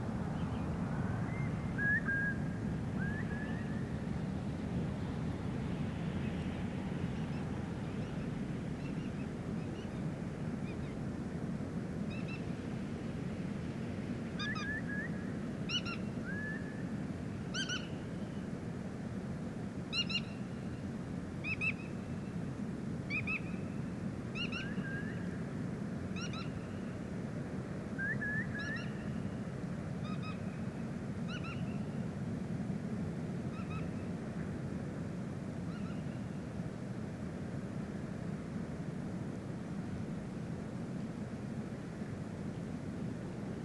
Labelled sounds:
Bar-tailed Godwit (Limosa lapponica)
- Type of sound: nocturnal flight call
- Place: Barleycove, County Cork, Ireland
- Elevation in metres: 0
- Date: 2022-10-31 02:30